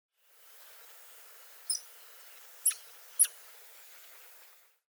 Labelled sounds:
Lewis's Woodpecker (Melanerpes lewis)
- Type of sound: call
- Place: National Bison Range, Dixon, Montana, United States
- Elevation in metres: 1300
- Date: 2011-06-04 07:15